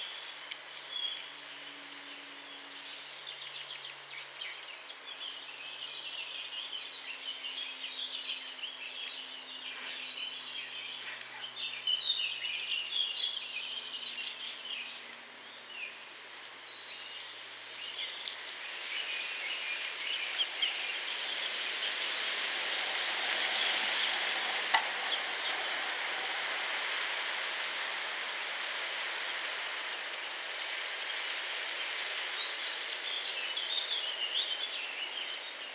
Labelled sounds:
Willow Tit (Poecile montanus)
- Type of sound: alarm call, call
- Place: Longchaumois, Jura, Bourgogne Franche-Comté, France
- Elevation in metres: 1400
- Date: 2018-06-27 06:30